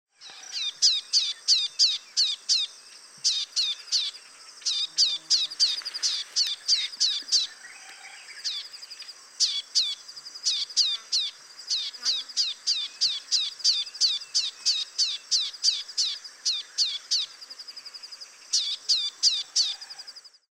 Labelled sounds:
Variable Sunbird (Cinnyris venustus)